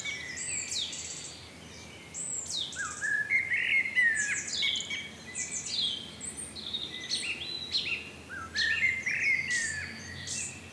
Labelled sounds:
Common Blackbird (Turdus merula)